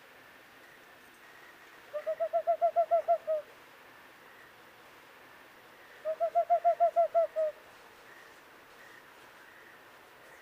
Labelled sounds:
Whiskered Screech Owl (Megascops trichopsis)
- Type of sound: song